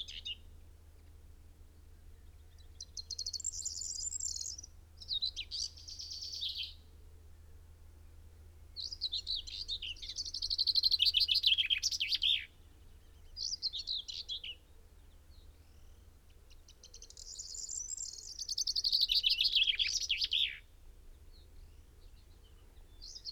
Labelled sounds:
Corn Bunting (Emberiza calandra)
- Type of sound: song